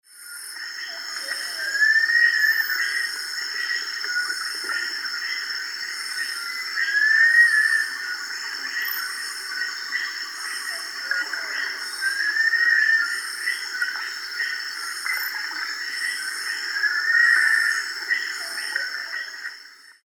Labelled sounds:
Rufous-tailed Flatbill (Ramphotrigon ruficauda)
- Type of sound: dawn song
- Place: Orellana: Laguna Añangu ('Napo Wildlife Center'), s-bank Río Napo, Ecuador
- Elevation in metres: 235